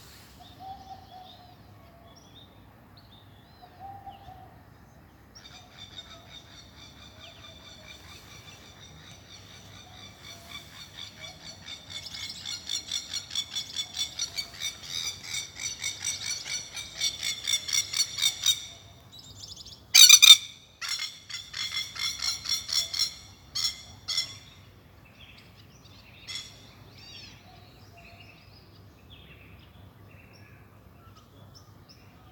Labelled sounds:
Masked Lapwing (Vanellus miles)
- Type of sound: alarm call